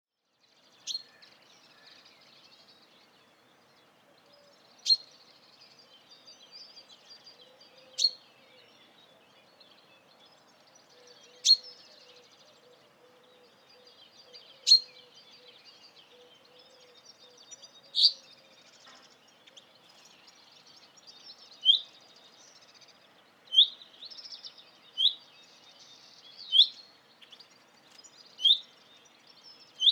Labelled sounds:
Common Chaffinch (Fringilla coelebs)
- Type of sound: call
- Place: Cordes-sur-Ciel, Tarn, Occitanie, France
- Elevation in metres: 280
- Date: 2022-04-10 07:30
- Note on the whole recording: High-pass filtered. d100 + esm stereo aom5024